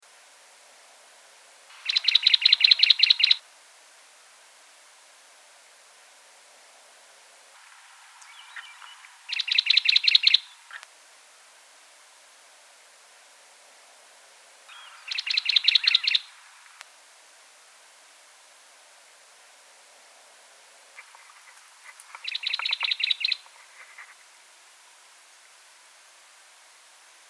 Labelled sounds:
Juniper Titmouse (Baeolophus ridgwayi)
- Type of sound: call
- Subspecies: ridgwayi
- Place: Colorado National Monument, Mesa County, Colorado, United States
- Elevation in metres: 2000
- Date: 2015-04-23 11:11